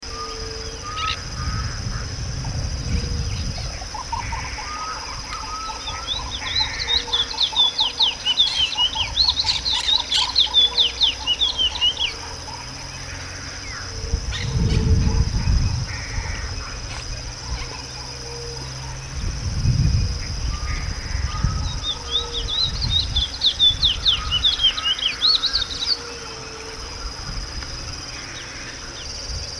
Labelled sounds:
Chestnut-bellied Seed Finch (Sporophila angolensis)
- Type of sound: song
- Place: Mamore, Departamento del Beni, Bolivia
- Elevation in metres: 150
- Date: 2019-04-07 07:08
- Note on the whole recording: Song is like Chestnut-bellied Seed-Finch but bird completely rufous-brown and it had a clear eyering like Red-crested Finch. Please let me know whether it is an odd Chestnut-bellied Seed-Finch or something different